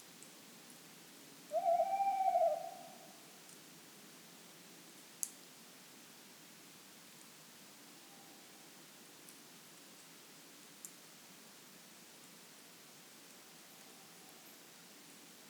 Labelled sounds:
Tawny Owl (Strix aluco)
- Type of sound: song